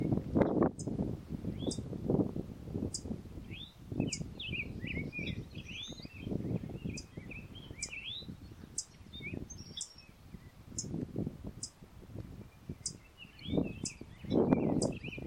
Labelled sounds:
Field Sparrow (Spizella pusilla)
- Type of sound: call
- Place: Glocester, Providence County, Rhode Island, United States
- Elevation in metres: 150
- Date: 2015-05-21 18:00
- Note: Recorded with Canon EOS Rebel T3i built-in mic. Filtered for noise and slightly amplified with Audacity. Habitat: Hilltop, orchard type area (apple trees, many flowering plants, etc.). Singing from large oak. Behavior: calling incessantly from perch. Conditions: moderately windy, partially cloudy, but very bird-active evening. ~70 F